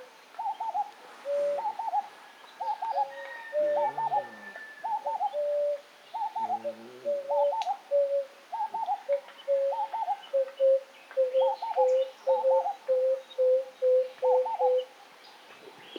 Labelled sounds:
Blue-spotted Wood Dove (Turtur afer)
- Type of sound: song